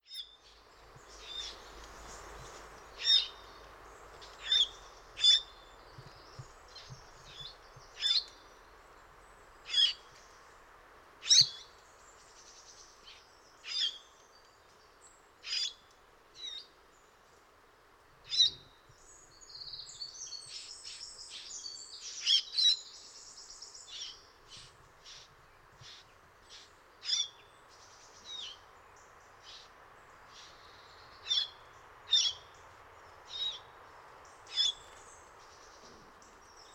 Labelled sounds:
Willow Warbler (Phylloscopus trochilus)
- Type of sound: begging call, call
- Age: juvenile
- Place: Oxsta, Sundsvall, Västernorrlands län, Sweden
- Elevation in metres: 20
- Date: 2021-08-06 05:30
- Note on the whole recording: 4 juvenile Phylloscopus trochilus begging for food